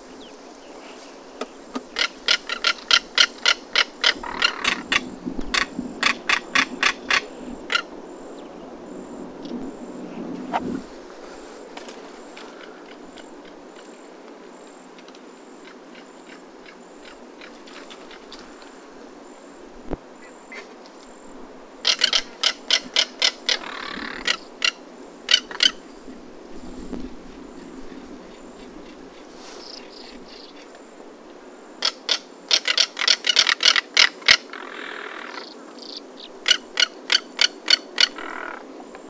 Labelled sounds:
Crested Caracara (Caracara plancus)
- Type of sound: song